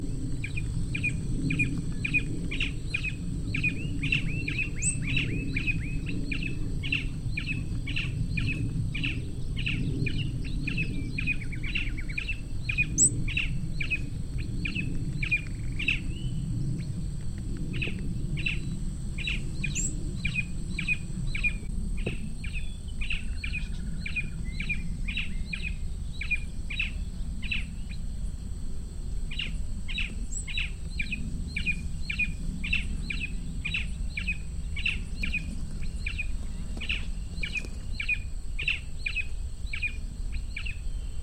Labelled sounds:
Banded Quail (Philortyx fasciatus)
- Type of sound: song
- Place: Presa de los carros, Chietla, Puebla, Mexico
- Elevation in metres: 1100
- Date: 2016-08-10 08:00